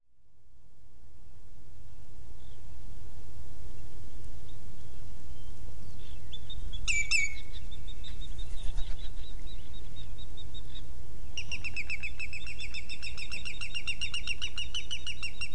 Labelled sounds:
Common Greenshank (Tringa nebularia)
- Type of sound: call
- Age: juvenile
- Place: Robertsfors Ö, Robertsfors Municipality, Västerbottens län, Sweden
- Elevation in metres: 0
- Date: 2022-07-08 23:00